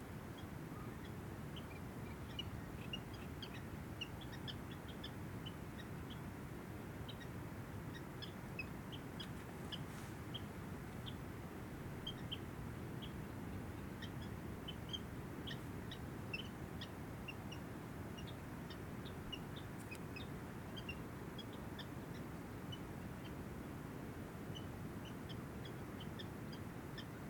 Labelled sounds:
Water Rail (Rallus aquaticus)